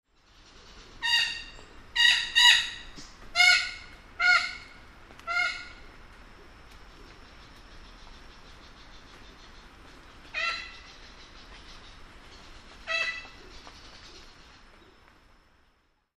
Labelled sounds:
Crimson Shining Parrot (Prosopeia splendens)
- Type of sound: call
- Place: Vunisea - Namara Road, Kadavu, Fiji
- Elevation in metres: 100
- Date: 2012-06-28 16:34
- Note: Calls from a bird perched in light rain in top strata in secondary forest. Recording equipment: Telinga Pro 7 Stereo Dat Mic, Sound Devices 702